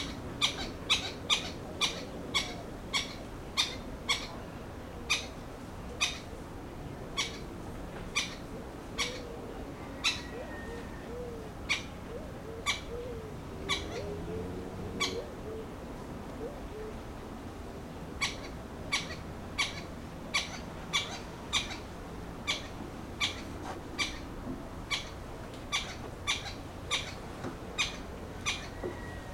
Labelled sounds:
Velasquez's Woodpecker (Melanerpes santacruzi)
- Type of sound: call